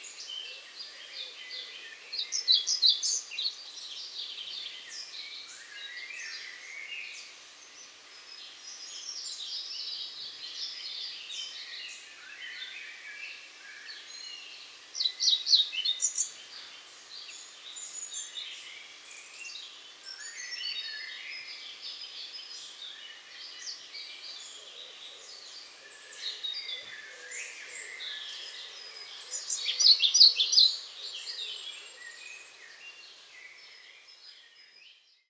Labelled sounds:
European Pied Flycatcher (Ficedula hypoleuca)
- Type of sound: song